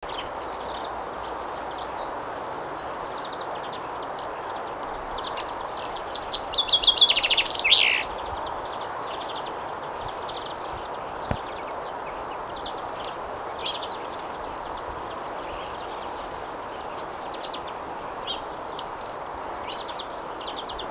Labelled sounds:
Common Chaffinch (Fringilla coelebs)
- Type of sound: song, subsong
- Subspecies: gengleri
- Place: Send, Surrey, England, United Kingdom
- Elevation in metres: 20